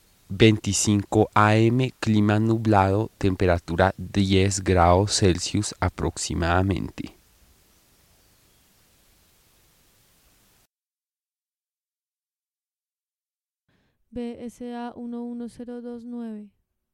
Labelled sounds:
Golden-bellied Starfrontlet (Coeligena bonapartei)
- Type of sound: song